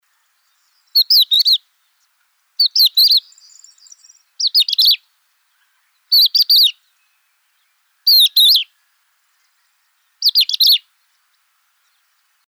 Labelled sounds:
Crested Lark (Galerida cristata)
- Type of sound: song
- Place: Castelo, Sesimbra, Setúbal, Portugal
- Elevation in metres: 40
- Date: 2014-03-06 12:00